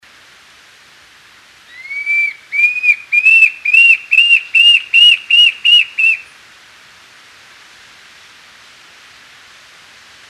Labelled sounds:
Tufted Antshrike (Mackenziaena severa)
- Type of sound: song
- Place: Parque do Zizo, Tapiraí, São Paulo, Brazil
- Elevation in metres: 670
- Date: 2007-04-04 16:40
- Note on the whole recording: DCB 575-12